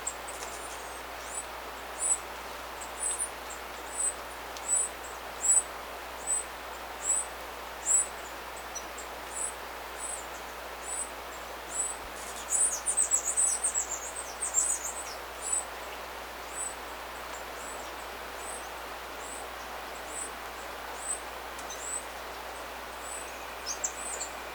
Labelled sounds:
Golden-crowned Tanager (Iridosornis rufivertex)
- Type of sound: call